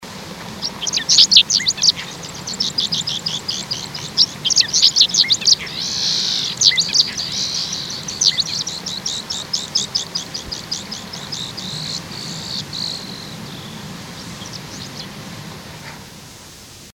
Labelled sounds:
Correndera Pipit (Anthus correndera)
- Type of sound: song
- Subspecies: calcaratus
- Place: Cusco: Laguna Pampamarca (Tungasuca), Peru
- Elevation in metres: 3700
- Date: 1983-12-15